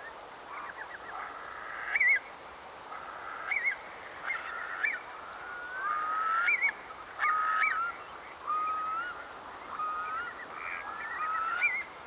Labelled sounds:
Eurasian Curlew (Numenius arquata)
- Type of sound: call